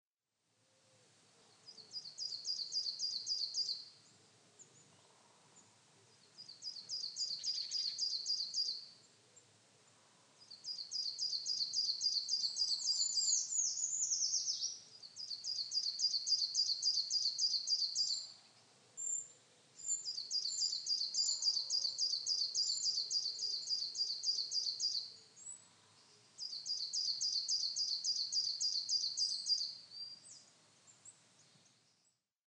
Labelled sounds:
Coal Tit (Periparus ater)
- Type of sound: song
- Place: Toftberget, Östervåla area, Uppland, Sweden
- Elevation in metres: 70
- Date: 2013-04-11 07:30